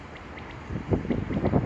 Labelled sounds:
Common Quail (Coturnix coturnix)
- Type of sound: song
- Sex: male
- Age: adult
- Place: Antwerp International Airport (near Borsbeek), Antwerpen, Vlaams Gewest, Belgium
- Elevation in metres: 10
- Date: 2022-06-17
- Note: Normalised at -3dB, Highpass filter (250Hz) applied